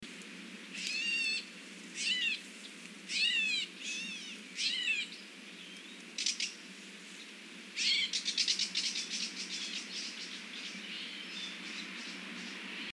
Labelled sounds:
Grey Catbird (Dumetella carolinensis)
- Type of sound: call, flight call
- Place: Elsen's Hill, DuPage County, Illinois, United States
- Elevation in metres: 240
- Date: 2017-05-19 08:18